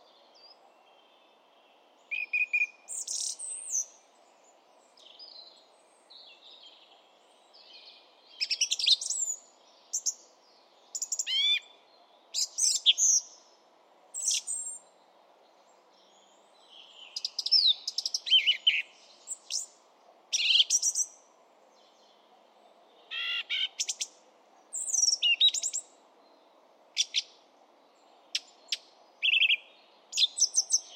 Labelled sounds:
Song Thrush (Turdus philomelos)
- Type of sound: song